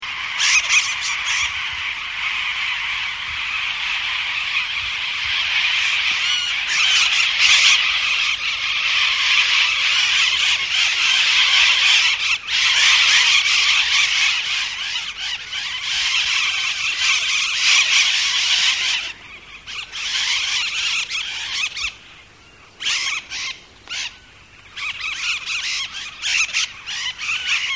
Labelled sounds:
Blue-crowned Parakeet (Thectocercus acuticaudatus)
- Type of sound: call
- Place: Pampa Grande, Santa Cruz, Bolivia
- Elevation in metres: 1400
- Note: At least 1000 in the area. At 1355 m, somewhere in the Pampa Grande area